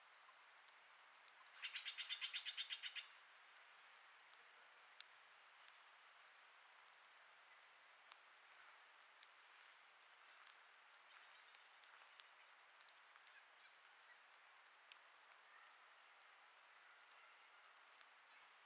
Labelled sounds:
Steller's Jay (Cyanocitta stelleri)
- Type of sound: call
- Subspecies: macrolopha
- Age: juvenile
- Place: Endovalley, RMNP, CO, United States
- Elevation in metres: 2600
- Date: 2016-08-28 15:30
- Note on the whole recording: Juvenile calls in the foreground; another Steller's Jay calls in the background. The birds were hanging around picnic tables, eating scraps. Habitat was mixed forest. Recording filtered for clarity